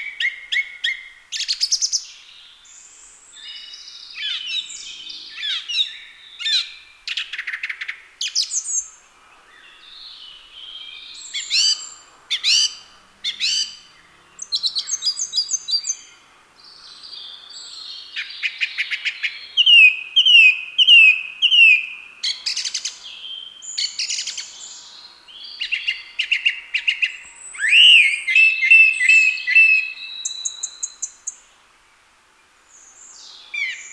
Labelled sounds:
Song Thrush (Turdus philomelos)
- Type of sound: song